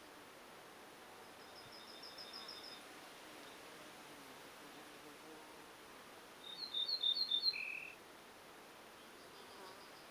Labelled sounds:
Ortolan Bunting (Emberiza hortulana)
- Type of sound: song